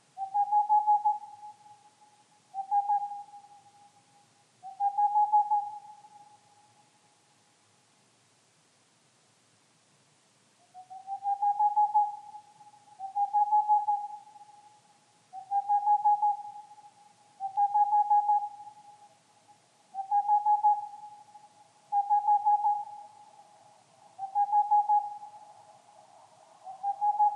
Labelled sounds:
Boreal Owl (Aegolius funereus)
- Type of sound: song